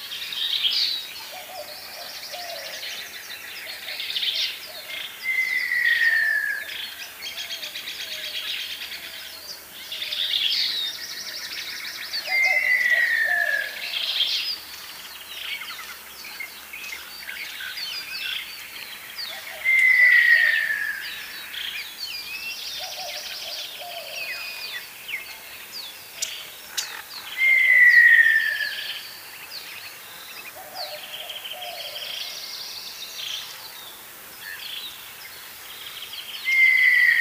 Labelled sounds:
Montezuma Quail (Cyrtonyx montezumae)
- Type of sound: song